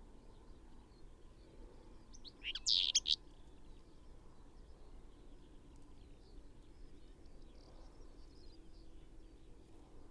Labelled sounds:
Common Whitethroat (Curruca communis)